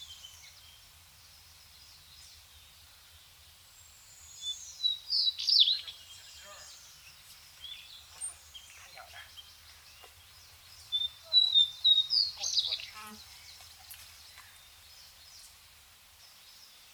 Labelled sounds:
Chinese Leaf Warbler (Phylloscopus yunnanensis)
- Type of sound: song